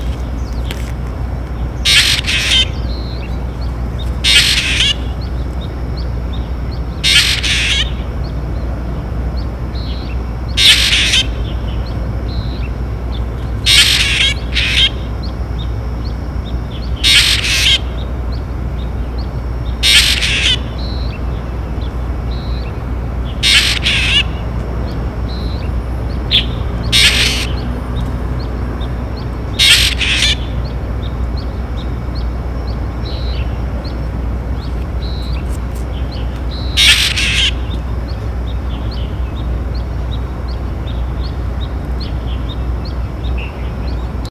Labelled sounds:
Black Drongo (Dicrurus macrocercus)
- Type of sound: Call